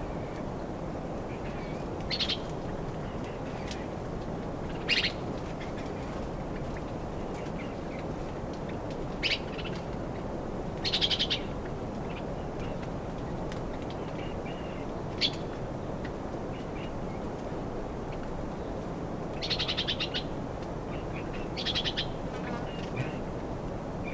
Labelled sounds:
Western Fire-eye (Pyriglena maura)